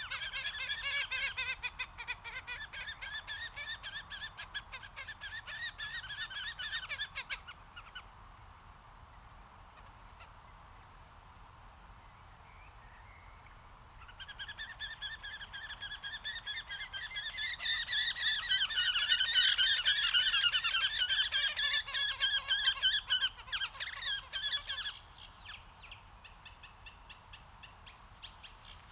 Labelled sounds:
Horned Grebe (Podiceps auritus)